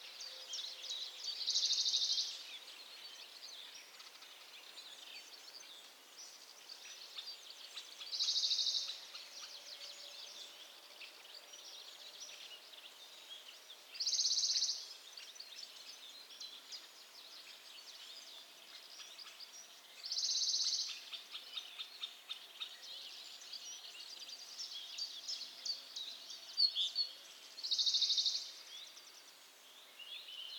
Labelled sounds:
Western Bonelli's Warbler (Phylloscopus bonelli)
- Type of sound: song
- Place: Arrondissement de Pithiviers (near Courcy-aux-Loges), Loiret, Centre-Val de Loire, France
- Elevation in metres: 140
- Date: 2022-05-27 10:00